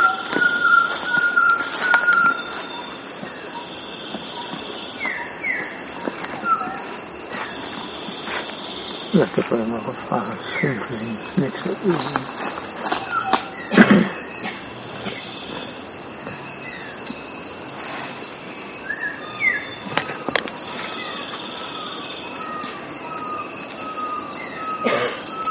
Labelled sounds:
Olive Long-tailed Cuckoo (Cercococcyx olivinus)
- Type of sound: song